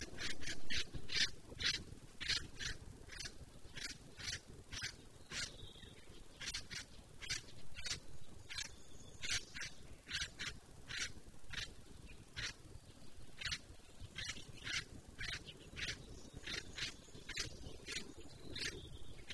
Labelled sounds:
Acorn Woodpecker (Melanerpes formicivorus)
- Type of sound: call
- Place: Mx, Distrito Federal, Lomas de Bezares, Calle Colina, Mexico
- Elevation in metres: 2400
- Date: 2017-04-30 08:00
- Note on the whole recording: wildtronics mono amplified with DXRL connection. DR05